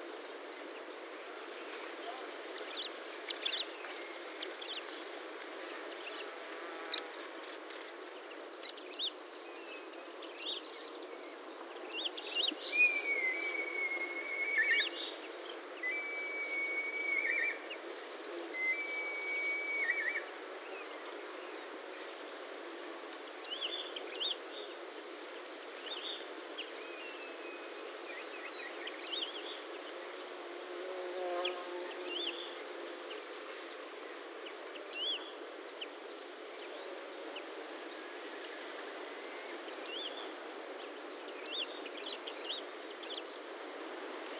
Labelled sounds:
Red Kite (Milvus milvus)
- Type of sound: call